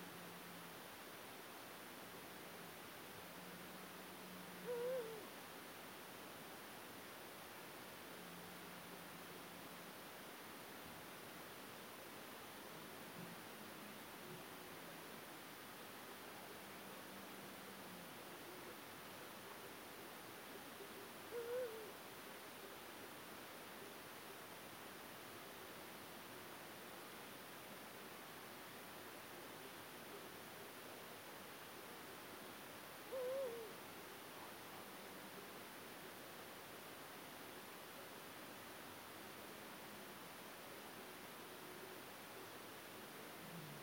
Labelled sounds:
Eurasian Eagle-Owl (Bubo bubo)
- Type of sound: song